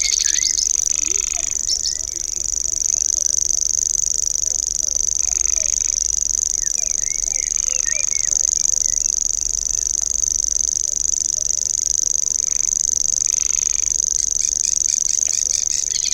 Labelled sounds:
Sedge Warbler (Acrocephalus schoenobaenus)
- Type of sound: song